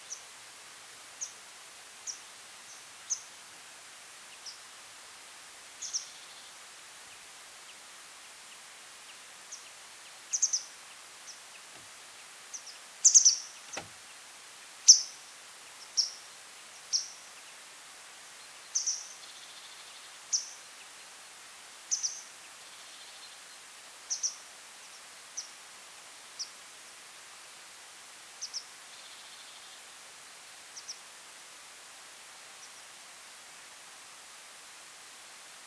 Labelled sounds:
Grey Wagtail (Motacilla cinerea)
- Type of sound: call, flight call
- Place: Pradelle, Drôme, Auvergne-Rhône-Alpes, France
- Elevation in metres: 500
- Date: 2020-09-04 08:30